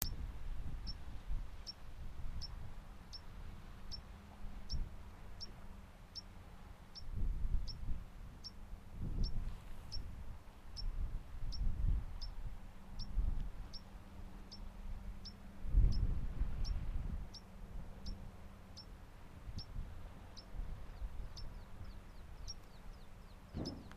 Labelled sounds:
European Rock Pipit (Anthus petrosus)
- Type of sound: alarm call
- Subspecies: petrosus
- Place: Aberdeen, Aberdeen City, Scotland, United Kingdom
- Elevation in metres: 10
- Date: 2015-07-13 17:00